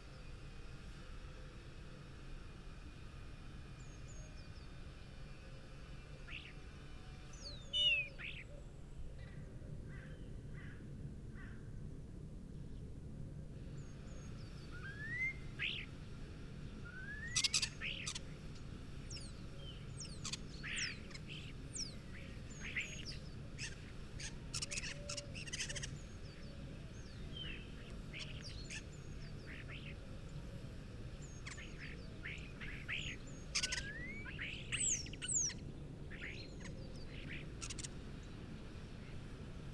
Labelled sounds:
Common Starling (Sturnus vulgaris)